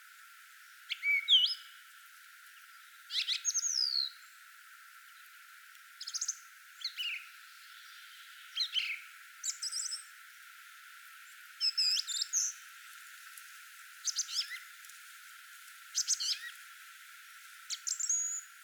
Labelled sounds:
Song Thrush (Turdus philomelos)
- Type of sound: song